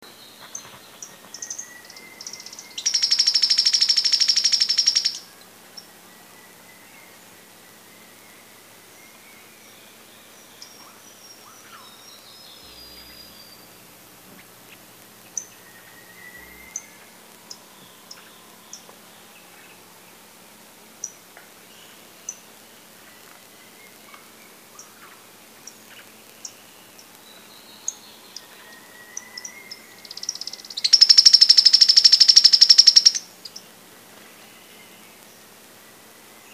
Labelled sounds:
Sharp-billed Treehunter (Heliobletus contaminatus)
- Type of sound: song
- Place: Fazenda Cerro das Flores, Bocaiúva do Sul, PR, Brazil
- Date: 2009-08-27